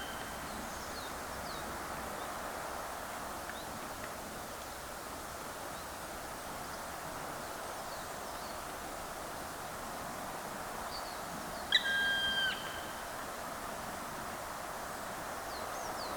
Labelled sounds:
Black Woodpecker (Dryocopus martius)